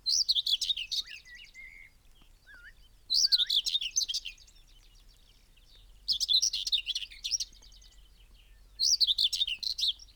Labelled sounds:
Common Whitethroat (Curruca communis)
- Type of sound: song